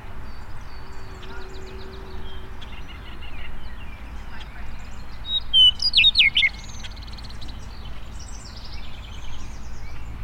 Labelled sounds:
Western Meadowlark (Sturnella neglecta)
- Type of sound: song